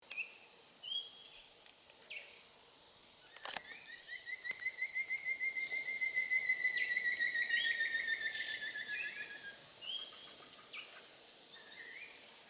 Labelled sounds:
Ivory-billed Woodcreeper (Xiphorhynchus flavigaster)
- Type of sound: song
- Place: Bosque de Cinquera, El Salvador
- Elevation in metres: 440
- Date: 2015-04-02 17:00
- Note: Most likely, the species in the background is Icterus gularis, but I was not able to see them at that moment, to make sure